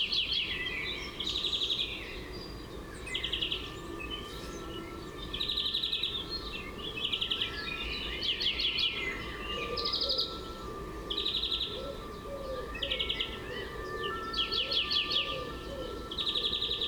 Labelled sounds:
European Greenfinch (Chloris chloris)
- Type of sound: song